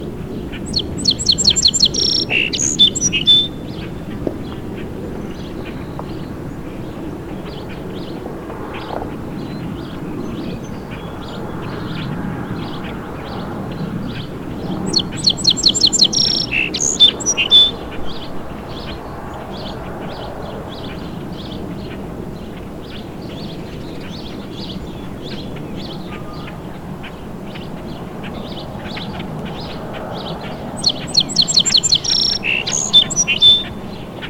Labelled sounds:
Song Sparrow (Melospiza melodia)
- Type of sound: song
- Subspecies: euphonia
- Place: Michigan, Monroe County, United States
- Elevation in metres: 185
- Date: 2007-07-18
- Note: Traffic noise in background